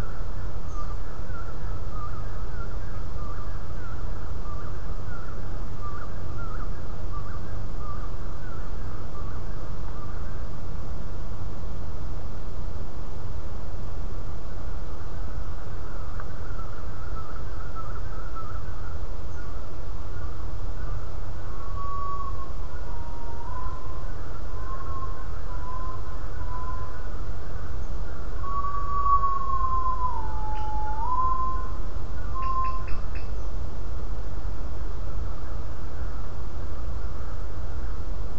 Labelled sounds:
Black Tinamou (Tinamus osgoodi)
- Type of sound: song